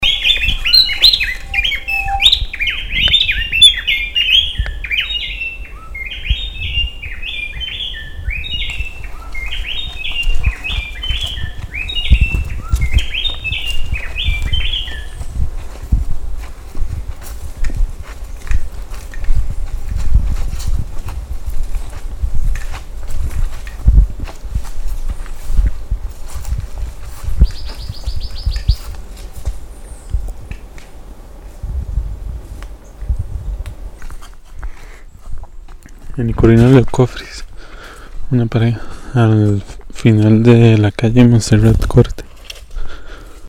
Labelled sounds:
Grey-breasted Wood Wren (Henicorhina leucophrys)
- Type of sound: song
- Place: Monserrat, Coronado, San Jose, Costa Rica
- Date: 2009-08-30 7:40